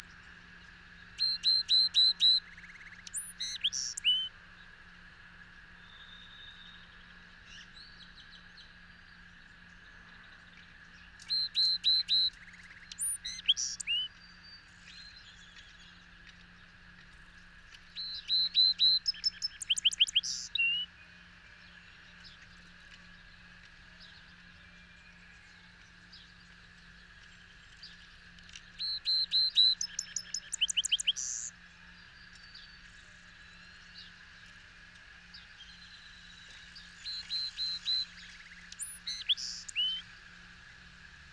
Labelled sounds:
Song Sparrow (Melospiza melodia)
- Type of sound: song
- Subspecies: mexicana
- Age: adult
- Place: Iztapalapa (near Ciudad de México), Ciudad de México, Mexico
- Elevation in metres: 2200
- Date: 2021-01-27 09:00